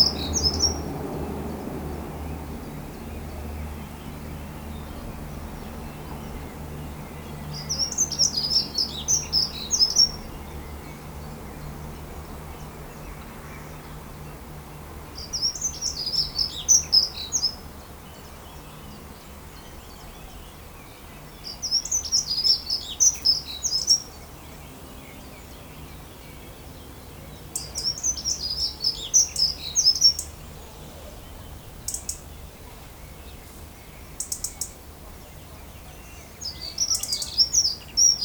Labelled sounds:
Dunnock (Prunella modularis)
- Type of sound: song